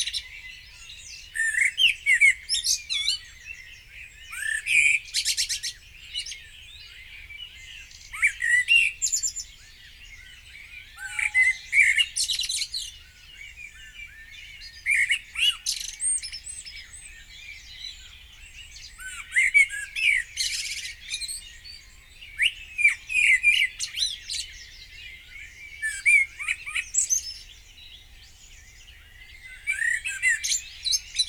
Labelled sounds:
Common Blackbird (Turdus merula)
- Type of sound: song